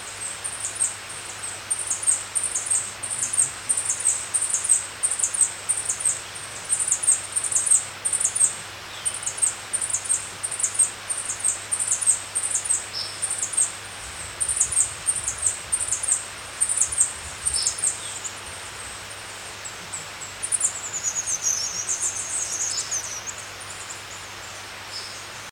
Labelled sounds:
Violet-headed Hummingbird (Klais guimeti)
- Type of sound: song